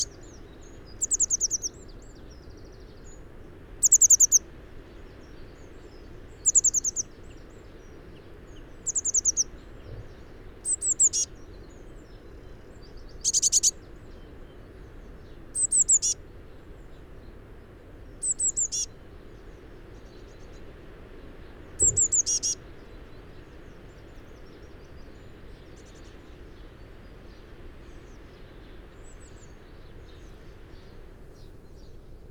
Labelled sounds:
Eurasian Blue Tit (Cyanistes caeruleus)
- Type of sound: call
- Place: Ryedale District (near Helperthorpe), North Yorkshire, England, United Kingdom
- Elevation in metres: 80
- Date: 2018-02-11 07:41